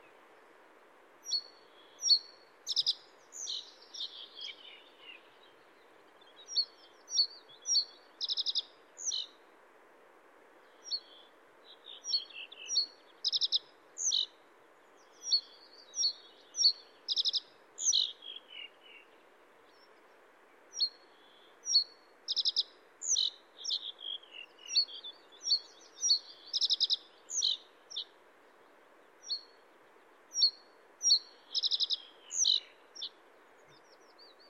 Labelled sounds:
Common Reed Bunting (Emberiza schoeniclus)
- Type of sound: song
- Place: Jokkmokk, Jokkmokk, Norrbottens län, Sweden
- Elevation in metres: 260
- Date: 2015-06-15 00:00